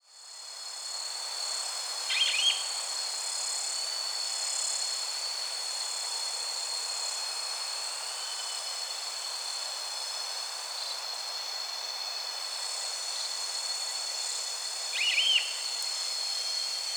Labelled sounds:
Large Cuckooshrike (Coracina macei)
- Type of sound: call
- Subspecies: siamensis
- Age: adult
- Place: Kirirom National Park (near Traeng Trayueng), Phnom Sruoch, Kampong Speu Province, Cambodia
- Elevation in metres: 650
- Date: 2023-09-17 09:00